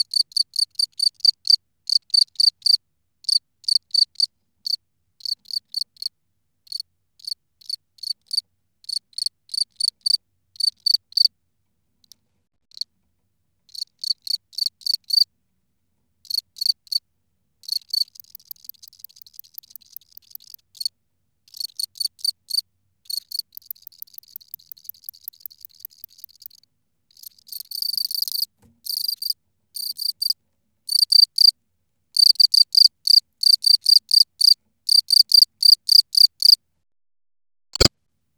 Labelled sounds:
Field Cricket (Gryllus campestris)
- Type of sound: courtship song